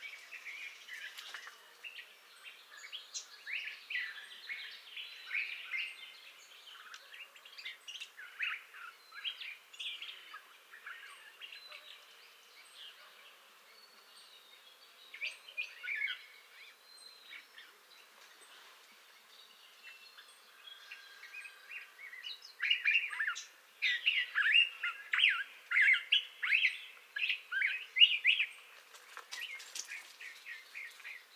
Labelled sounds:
Curve-billed Thrasher (Toxostoma curvirostre)